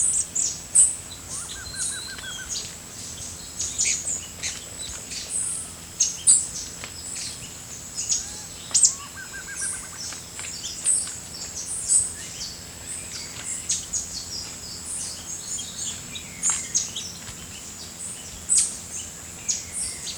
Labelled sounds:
Checker-throated Stipplethroat (Epinecrophylla fulviventris)